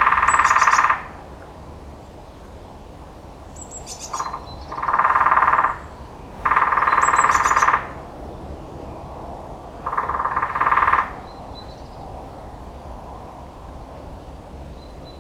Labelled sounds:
Lesser Spotted Woodpecker (Dryobates minor)
- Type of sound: drumming